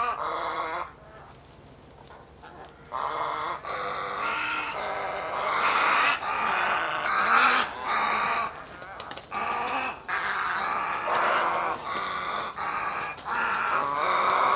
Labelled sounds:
Little Egret (Egretta garzetta)
- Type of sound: call